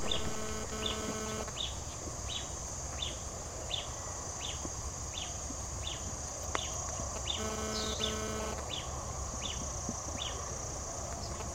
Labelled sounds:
Lesser Honeyguide (Indicator minor)
- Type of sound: call, voices
- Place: Shai Hills Resource Reserve, Ghana
- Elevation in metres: 80
- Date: 2016-04-02 10:00